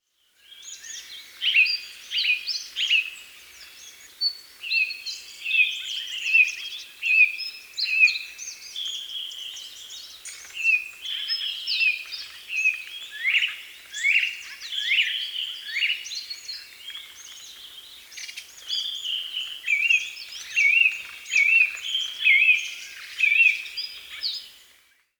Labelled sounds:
White-collared Blackbird (Turdus albocinctus)
- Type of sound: song
- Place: Sindhupalchok (near Helambu), Bagmati, Central Region, Nepal
- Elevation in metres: 3500
- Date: 2013-03-25 09:00